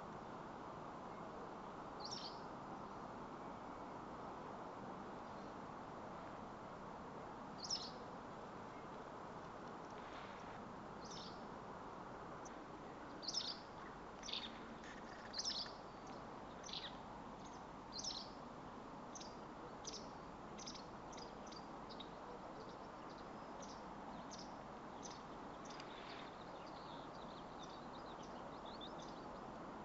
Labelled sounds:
White Wagtail (Motacilla alba)
- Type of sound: call